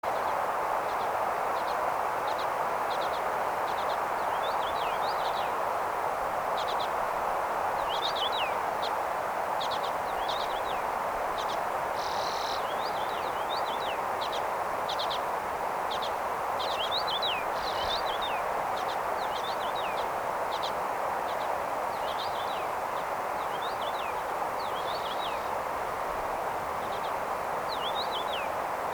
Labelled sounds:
Common Redpoll (Acanthis flammea)
- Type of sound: flight call, song
- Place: Momskiy Natsional'nyy Ulus, Sakha Republic, Russian Federation
- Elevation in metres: 1200
- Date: 2021-06-27 08:00